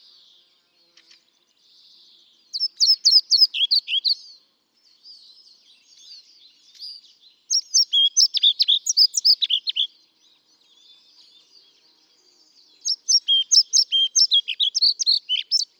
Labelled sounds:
European Pied Flycatcher (Ficedula hypoleuca)
- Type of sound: song